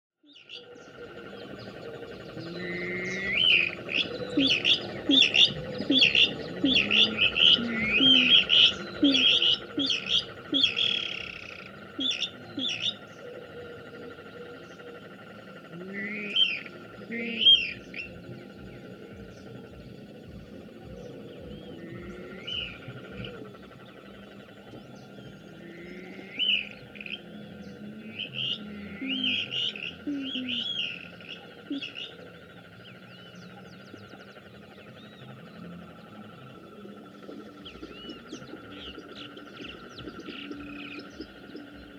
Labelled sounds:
Plumbeous Rail (Pardirallus sanguinolentus)
- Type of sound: song
- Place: Miramar east side, Córdoba, Argentina
- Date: 2013-10-27 06:00